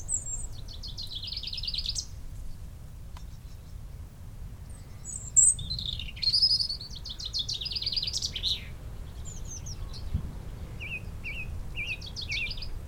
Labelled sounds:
Common Chaffinch (Fringilla coelebs)
- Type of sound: song